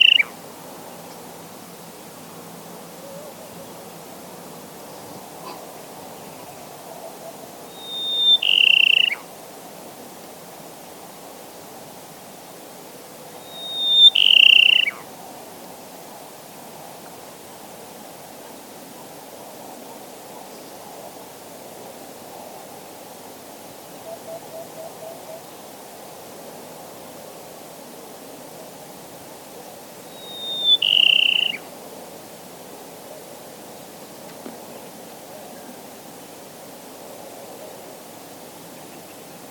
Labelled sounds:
African Rock Pipit (Anthus crenatus)
- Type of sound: song